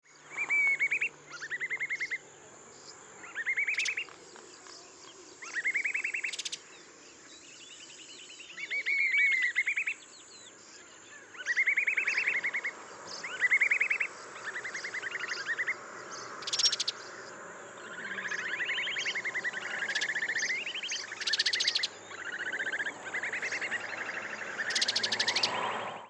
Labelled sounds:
Afghan Babbler (Argya huttoni)
- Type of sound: alarm call
- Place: Horolazim wetland, Khuzestan Province, Iran
- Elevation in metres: 0
- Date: 2017-04-14 09:30